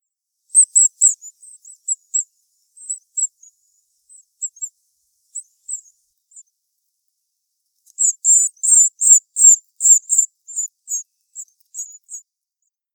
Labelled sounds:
Great Tit (Parus major)
- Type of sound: call
- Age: juvenile
- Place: Essen-Rüttenscheid, Ruhrgebiet, Nordrhein-Westfalen, Germany
- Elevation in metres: 140
- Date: 2015-05-03 12:34